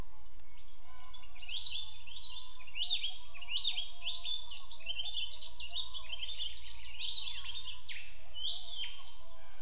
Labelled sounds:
Weebill (Smicrornis brevirostris)
- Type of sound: song
- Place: NBF04, Kakadu, West Arnhem Shire, Northern Territory, Australia
- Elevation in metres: 40
- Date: 2018-04-17 6:50